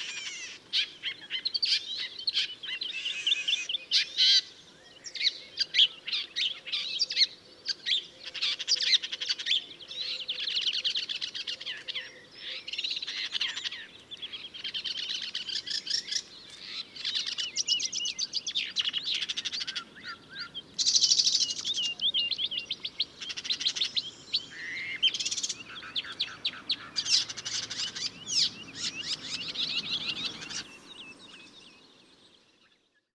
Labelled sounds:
Woodchat Shrike (Lanius senator)
- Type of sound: song